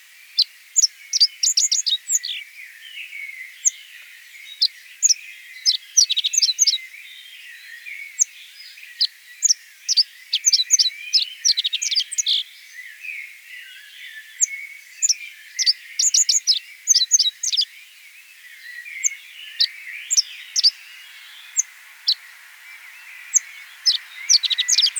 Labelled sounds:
Rock Bunting (Emberiza cia)